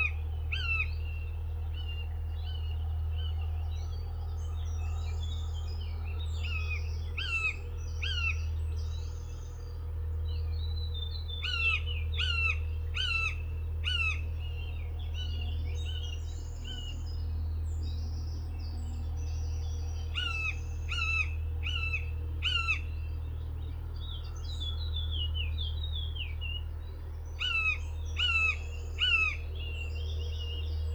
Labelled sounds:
Common Buzzard (Buteo buteo)
- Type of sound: begging call